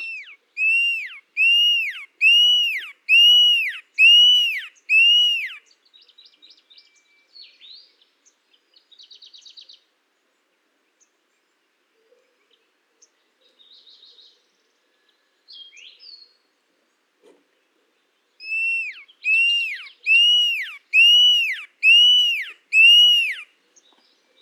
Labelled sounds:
Chinese Babax (Pterorhinus lanceolatus)
- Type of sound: song